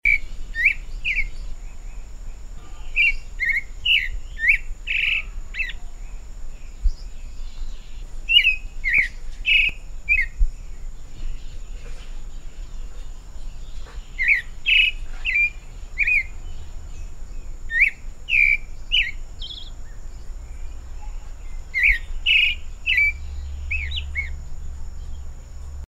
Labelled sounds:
Creamy-bellied Thrush (Turdus amaurochalinus)
- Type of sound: song
- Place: Belo Oriente, Belo Oriente, Minas Gerais, Brazil
- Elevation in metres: 260
- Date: 2015-09-25 15:00